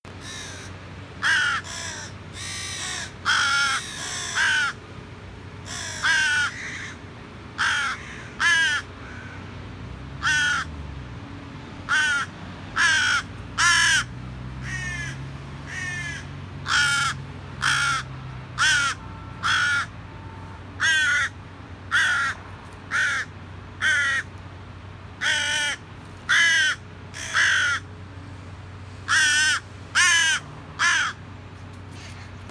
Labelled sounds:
Carrion Crow (Corvus corone)
- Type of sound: alarm call
- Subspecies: corone
- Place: Jardin des Plantes, Paris, Île-de-France, France
- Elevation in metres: 40
- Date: 2019-09-23 14:30
- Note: Interspecies 'crow funeral': ringed crow W177 happening on a pigeon wing whilst foraging with the roost and alarming loudly, joined by other crows. Background sounds: nearby traffic, crows treading on dead leaves Distance: >3m Equipment: audio extracted from an iPhone 7 video Edits: -6dB high-pass filter at 400Hz